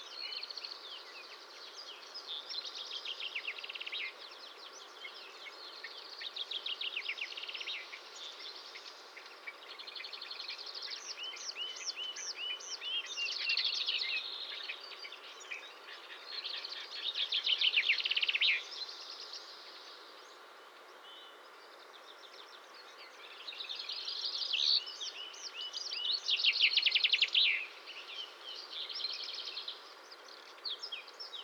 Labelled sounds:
Rock Partridge (Alectoris graeca)